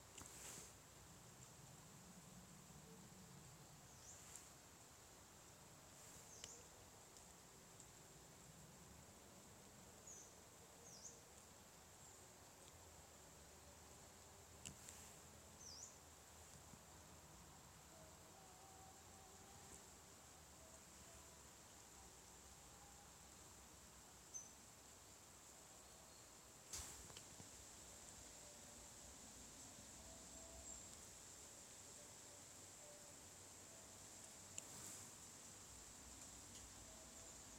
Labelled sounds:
Yellow-browed Warbler (Phylloscopus inornatus)
- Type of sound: call
- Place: Kęty Stadion Hejnał (near Kęty), Oświęcim County, Lesser Poland Voivodeship, Poland
- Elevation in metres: 280
- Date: 2022-10-16 11:16